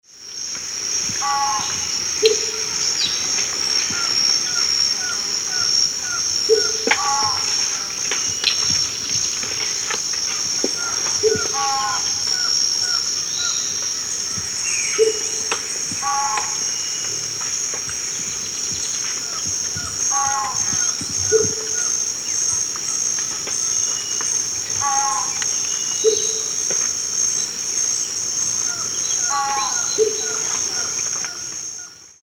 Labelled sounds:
Rufous Motmot (Baryphthengus martii)
- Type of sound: song
- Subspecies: martii
- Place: Napo: El Para, E of Archidona, Ecuador
- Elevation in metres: 750
- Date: 2000-02-27 16:10